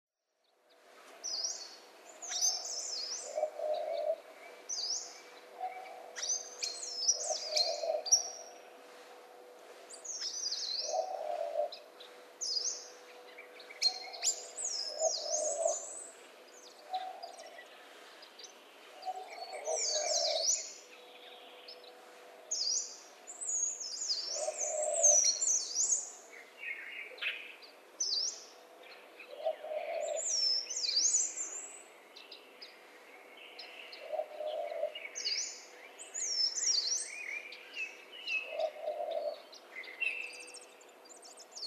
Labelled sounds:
Yellow-browed Warbler (Phylloscopus inornatus)
- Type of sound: call, song
- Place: Tianlin Community, Shanghai, China
- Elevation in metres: 10
- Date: 2022-04-29 06:30